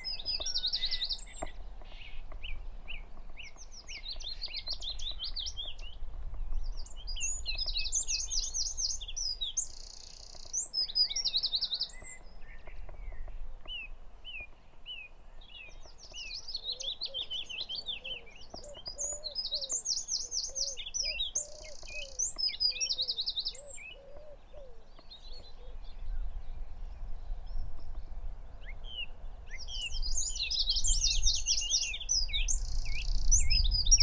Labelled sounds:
Willow Warbler (Phylloscopus trochilus)
- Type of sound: song